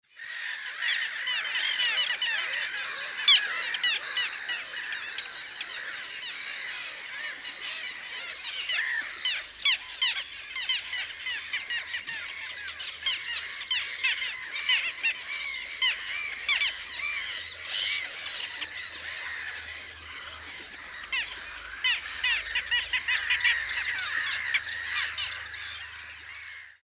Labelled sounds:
Little Gull (Hydrocoloeus minutus)
- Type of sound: call, flight call
- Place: Eyvind Johnsons väg (near Boden), Boden Municipality, Norrbottens län, Sweden
- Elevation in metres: 10
- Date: 2019-06-30 07:00
- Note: Several adults calling in flight. Multiple Black-headed Gulls in the background